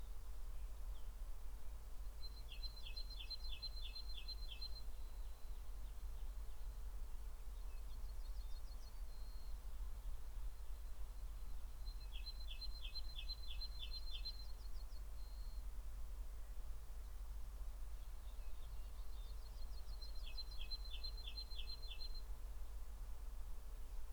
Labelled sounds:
Great Tit (Parus major)
- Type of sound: call
- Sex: male
- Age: adult
- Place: Kristinelund, Mörbylånga Municipality, Kalmar län, Sweden
- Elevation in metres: 20
- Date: 2022-05-18 03:19